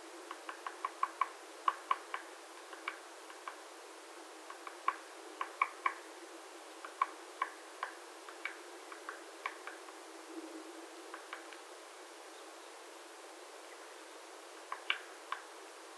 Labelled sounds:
Great Spotted Woodpecker (Dendrocopos major)